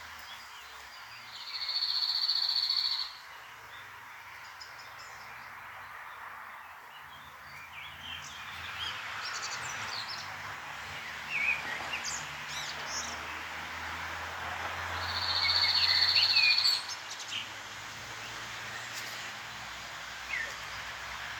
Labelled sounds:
Cirl Bunting (Emberiza cirlus)
- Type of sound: song